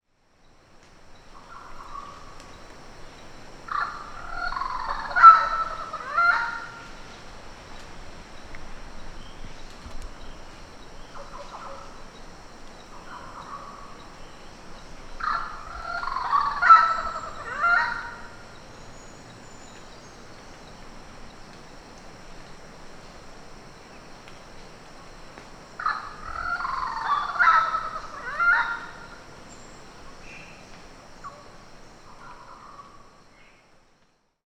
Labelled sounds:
Orange-footed Scrubfowl (Megapodius reinwardt)
- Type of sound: song
- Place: Speewah, Mareeba Shire, Queensland, Australia
- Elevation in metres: 460
- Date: 2012-09-16 08:00